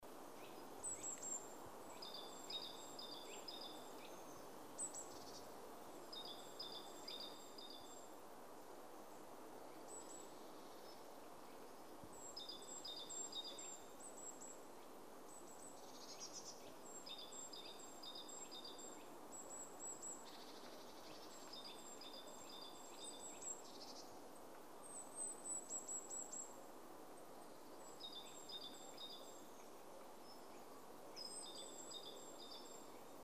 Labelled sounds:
Great Tit (Parus major)
- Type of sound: call
- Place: Vughtse hei, Netherlands
- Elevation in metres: 5
- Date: 2009-01-25 12:00